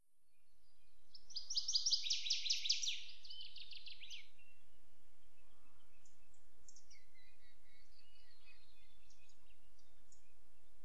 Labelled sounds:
Northern Waterthrush (Parkesia noveboracensis)
- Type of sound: song
- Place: Yukon, Unorganized (near Beaver Creek), Yukon, Yukon Territory, Canada
- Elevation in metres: 700
- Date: 2017-06-07 5:45